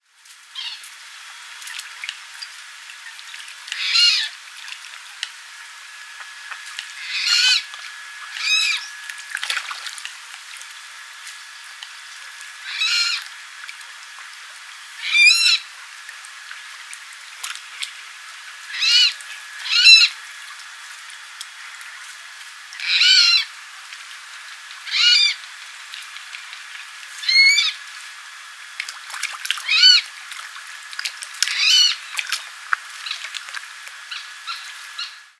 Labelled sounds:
Water Rail (Rallus aquaticus)
- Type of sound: call
- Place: Chania (near Agia), Crete, Crete Region, Greece
- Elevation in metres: 40
- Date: 2015-12-08 10:44
- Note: The bird was not seen, hidden in the aquatic vegetation. I suppose it is a member of Rallidae family, but I 'm not sure. Thank you in advance!